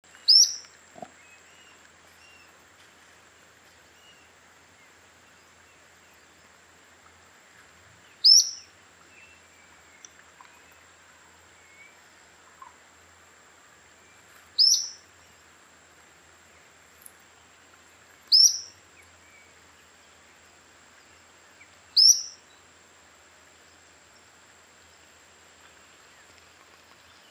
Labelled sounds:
Yellow-olive Flatbill (Tolmomyias sulphurescens)
- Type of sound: song
- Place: Varjão, Goiás, Brazil
- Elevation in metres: 600
- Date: 2017-07-02 15:34